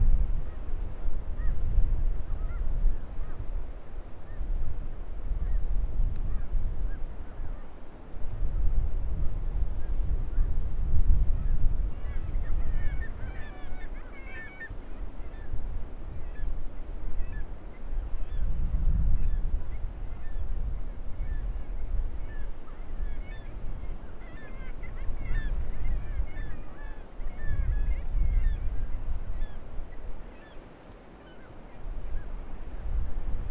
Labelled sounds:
Black-legged Kittiwake (Rissa tridactyla)
- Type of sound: call
- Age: adult
- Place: Arrondissement de Quimper (near Plogoff), Finistere, Brittany, France
- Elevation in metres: 0
- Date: 2022-01-14 14:56